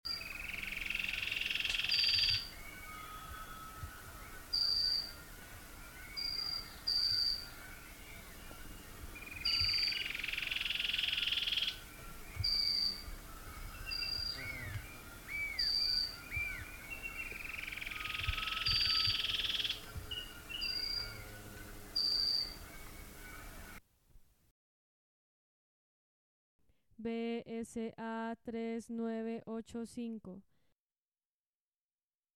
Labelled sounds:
Cherrie's Antwren (Myrmotherula cherriei)